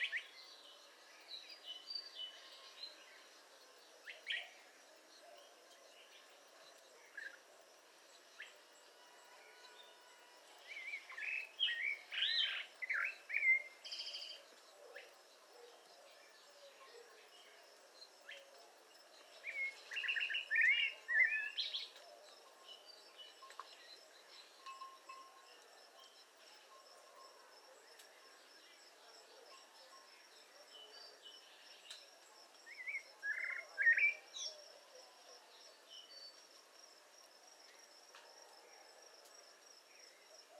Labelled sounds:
Rufous-backed Thrush (Turdus rufopalliatus)
- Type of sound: song